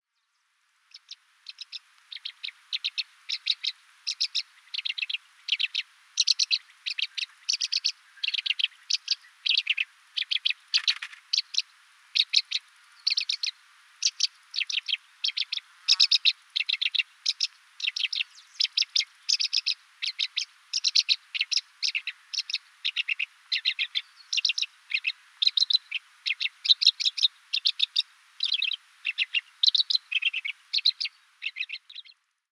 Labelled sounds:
Melodious Lark (Mirafra cheniana)
- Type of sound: song
- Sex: male
- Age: adult
- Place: Mount Zebra NP (near Mount Zebra National Park), Chris Hani District Municipality, Eastern Cape, South Africa
- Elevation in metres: 1400
- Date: 2022-12-07 10:13